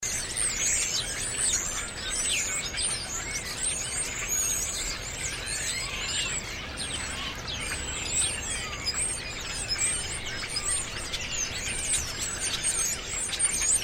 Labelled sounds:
Common Starling (Sturnus vulgaris)
- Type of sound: song
- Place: Macdonald Campus of McGill University (near Sainte-Anne-de-Bellevue), Montreal, Quebec, Canada
- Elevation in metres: 20
- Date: 2014-03-05 15:55
- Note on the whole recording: Approximately 120 European Starlings in large Populus tree. Birds were relatively still except for a few individuals who were arriving or leaving the group to join nearby flocks. Recorded with Olympus LS-14 and Sennheiser ME66. Modifications: None